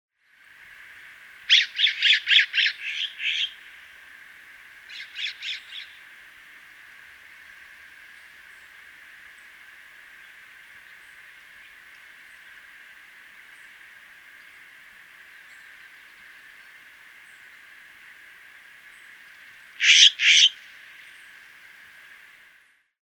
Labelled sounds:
California Scrub Jay (Aphelocoma californica)
- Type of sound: call, flight call
- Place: Kitchen Creek Rd, south section, Cleveland National Forest, San Diego County, California, United States
- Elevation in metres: 1300
- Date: 2011-06-10 08:13
- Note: all but last call in flight